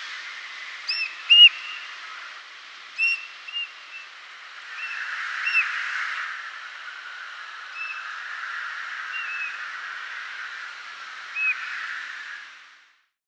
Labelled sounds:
Blackish Oystercatcher (Haematopus ater)